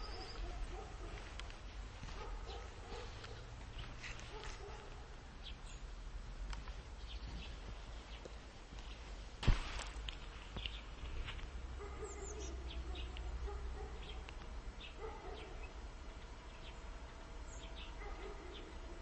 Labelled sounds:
Eurasian Tree Sparrow (Passer montanus)